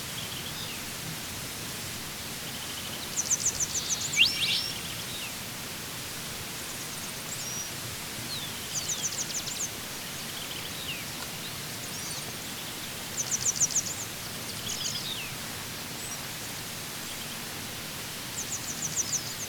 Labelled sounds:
Andean Tinamou (Nothoprocta pentlandii)
- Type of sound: song